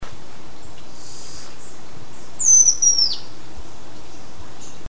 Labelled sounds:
Greenish Elaenia (Myiopagis viridicata)
- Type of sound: song
- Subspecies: jaliscensis
- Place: Volcan de Fuego, E slope, Jalisco, Mexico
- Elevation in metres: 2800
- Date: 2001-02-17 09:55
- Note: Natural song, In pine-oak forest with Alnus. Perched about 3-4 m up. Had been hover-gleaning